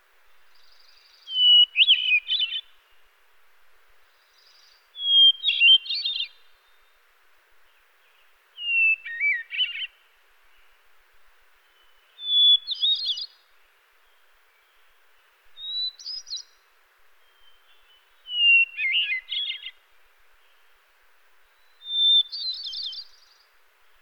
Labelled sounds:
Hermit Thrush (Catharus guttatus)
- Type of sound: song